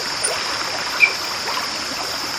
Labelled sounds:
Masked Water Tyrant (Fluvicola nengeta)
- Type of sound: call
- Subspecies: nengeta
- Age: adult
- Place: Setor Samambaia, mata seca, perto da UFG-Agronomia, Goiânia-Goiás, Brazil
- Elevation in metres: 750
- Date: 2020-05-02 9:16